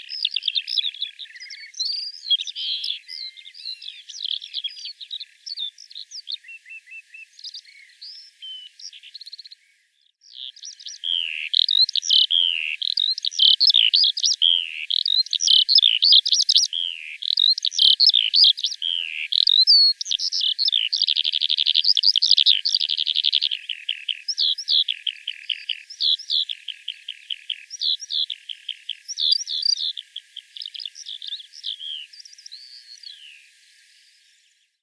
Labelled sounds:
Eurasian Skylark (Alauda arvensis)
- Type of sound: song